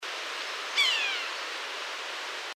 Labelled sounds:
Red-breasted Sapsucker (Sphyrapicus ruber)
- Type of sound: call
- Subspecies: ruber
- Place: Clements Lake, near Stewart, British Columbia, Canada
- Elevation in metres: 100
- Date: 2014-06-24 15:57